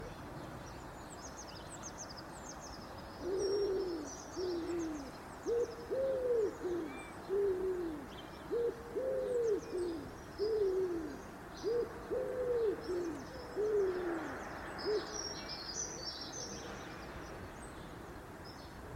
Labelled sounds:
Common Wood Pigeon (Columba palumbus)
- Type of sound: call
- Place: Brederolaan, Eindhoven, Noord-Brabant, Netherlands
- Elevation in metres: 20
- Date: 2022-04-14 14:52